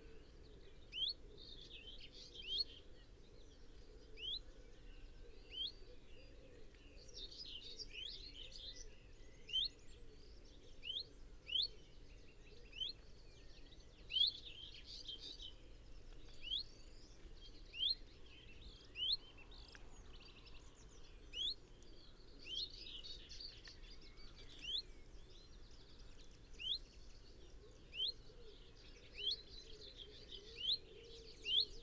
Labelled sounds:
Common Chiffchaff (Phylloscopus collybita)
- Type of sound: call